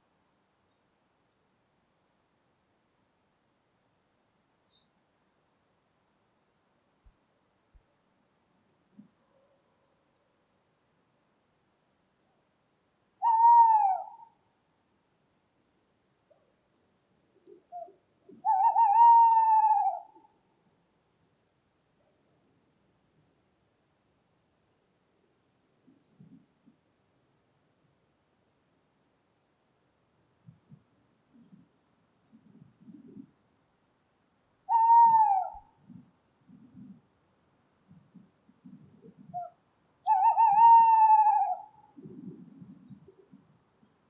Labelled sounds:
Tawny Owl (Strix aluco)